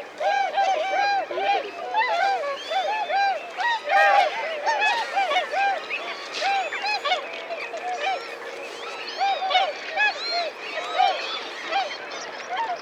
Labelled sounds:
Tundra Swan (Cygnus columbianus)
- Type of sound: call